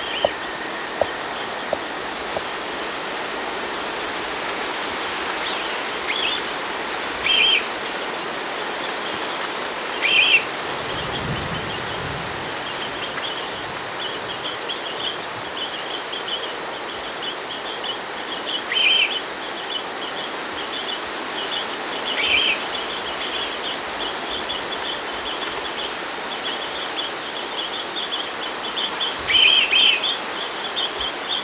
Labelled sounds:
Bar-bellied Cuckooshrike (Coracina striata)
- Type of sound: call